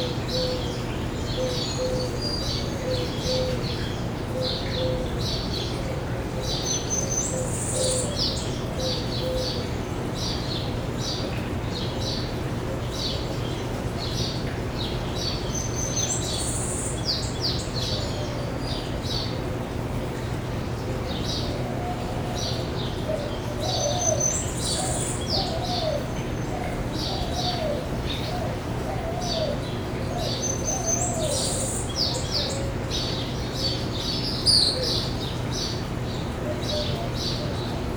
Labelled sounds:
Plain Pigeon (Patagioenas inornata)
- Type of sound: song